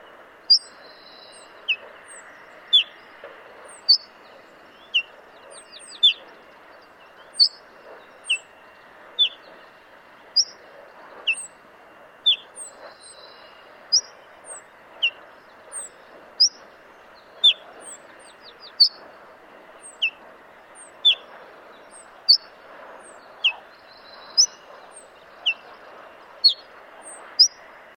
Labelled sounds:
Ortolan Bunting (Emberiza hortulana)
- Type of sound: call